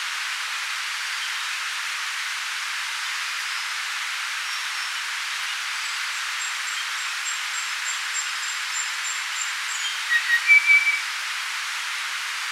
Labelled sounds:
Brown-chested Jungle Flycatcher (Cyornis brunneatus)
- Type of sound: song